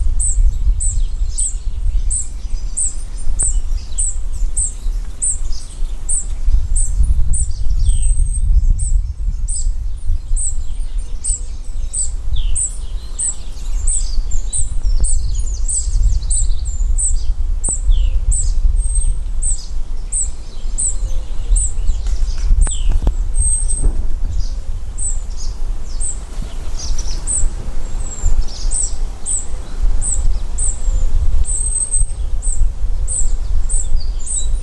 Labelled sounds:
Common Firecrest (Regulus ignicapilla)
- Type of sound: begging call
- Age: juvenile
- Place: Pléhédel, Côtes-d'Armor, Bretagne, France
- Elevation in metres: 90
- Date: 2020-05-30 13:00